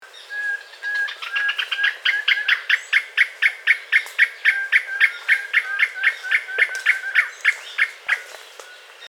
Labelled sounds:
Bamboo Foliage-gleaner (Anabazenops dorsalis)
- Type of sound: song
- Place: Cristalino Jungle Lodge, MT, Brazil
- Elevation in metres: 250
- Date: 2009-09-21 10:30